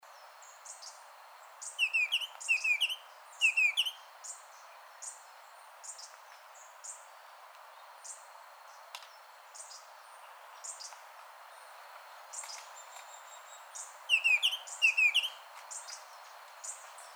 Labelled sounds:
Black-and-white Becard (Pachyramphus albogriseus)
- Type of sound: song
- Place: Paty Trail, Huanuco dept., Peru
- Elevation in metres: 2350
- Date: 2010-05-22 11:25
- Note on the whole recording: Natural song from a male singing from about 6m up at edge of clearing in forest along trail